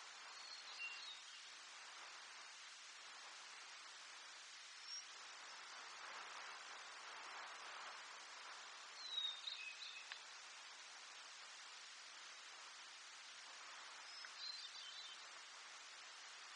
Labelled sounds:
Hermit Thrush (Catharus guttatus)
- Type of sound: song